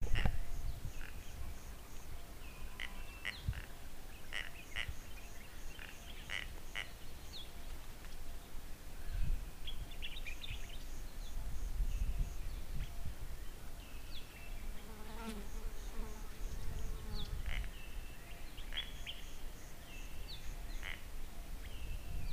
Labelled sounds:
Blue-bellied Roller (Coracias cyanogaster)
- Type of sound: call
- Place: Monastère Sainte-Croix - Kindia, Guinea
- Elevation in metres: 360
- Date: 2022-04-17 08:30